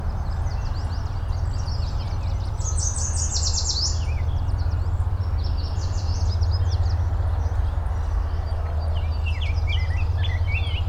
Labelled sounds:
American Yellow Warbler (Setophaga aestiva)
- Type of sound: song
- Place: Haldimand (near Cayuga), Haldimand County, Ontario, Canada
- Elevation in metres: 170
- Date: 2016-05-11 9:30